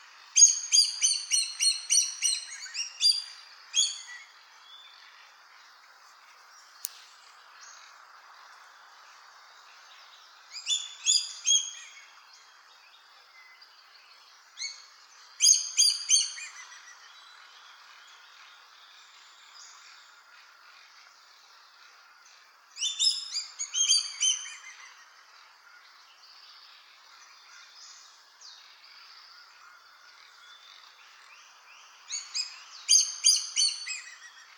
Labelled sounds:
Common Black Hawk (Buteogallus anthracinus)
- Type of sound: song